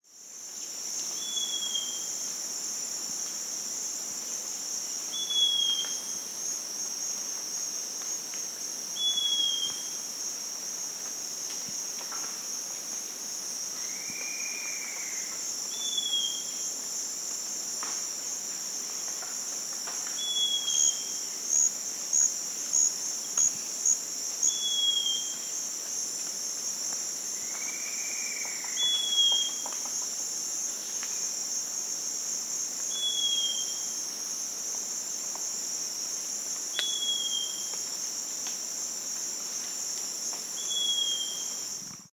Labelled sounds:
Collared Gnatwren (Microbates collaris)
- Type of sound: song
- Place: Porto Alegre camp -- Biological Dynamics of Forest Fragments Project, Brazil
- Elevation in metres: 120
- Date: 2018-07-08 08:44